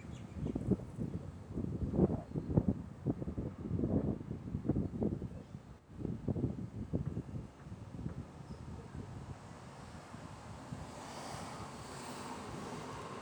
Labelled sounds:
Common Myna (Acridotheres tristis)
- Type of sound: song